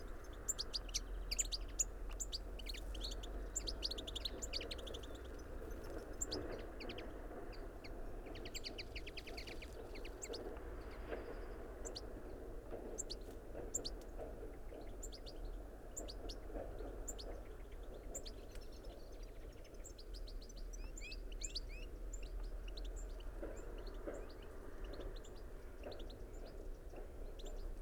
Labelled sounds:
European Goldfinch (Carduelis carduelis)
- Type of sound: call, flight call
- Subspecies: britannica
- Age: adult
- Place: Ryedale District, (near Helperthorpe), North Yorkshire, England, United Kingdom
- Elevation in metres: 80
- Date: 2020-08-10 07:03